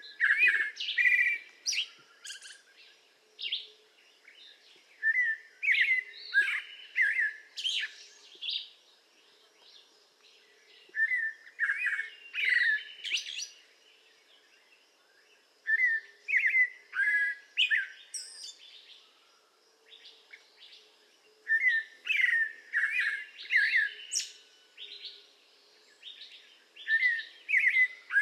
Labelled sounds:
Rufous-backed Thrush (Turdus rufopalliatus)
- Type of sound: song